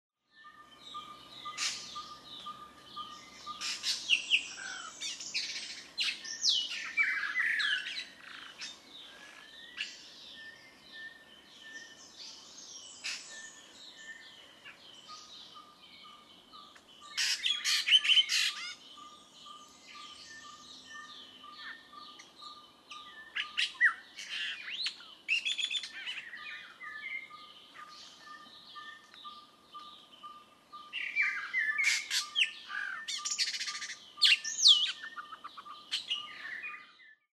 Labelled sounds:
Black-bellied Starling (Notopholia corusca)
- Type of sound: call
- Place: Dlinza Forest Nature Reserve, Kwazulu-Natal, South Africa
- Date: 2014-11-01 10:00